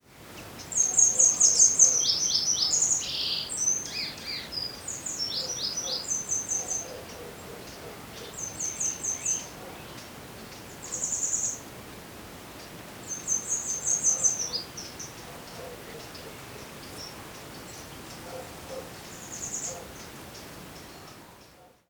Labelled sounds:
Grey Wagtail (Motacilla cinerea)
- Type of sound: call, song
- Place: Santo Estêvão, Tavira, Faro, Portugal
- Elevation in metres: 10
- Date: 2019-11-08 17:04